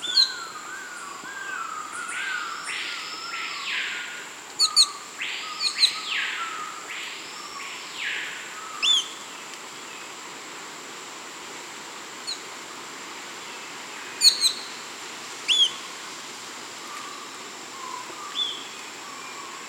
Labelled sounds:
Red-billed Pied Tanager (Lamprospiza melanoleuca)
- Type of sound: call